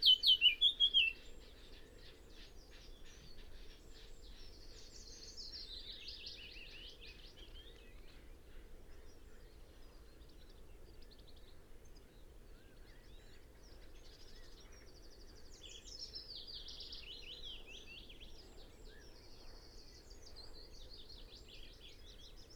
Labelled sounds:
Eurasian Blackcap (Sylvia atricapilla)
- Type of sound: song